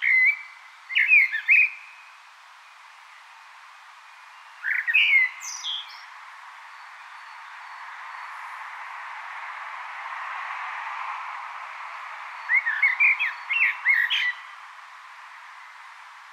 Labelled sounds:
Common Blackbird (Turdus merula)
- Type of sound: song